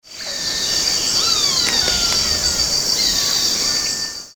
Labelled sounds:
Slender-billed Kite (Helicolestes hamatus)
- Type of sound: call?
- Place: Amazon Manu Lodge, Madre de Dios, Peru
- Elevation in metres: 260
- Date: 2011-10-10 17:03
- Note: After playback. Not seen calling, but probably perched. A few minutes later (after more playback) flew out over oxbow lake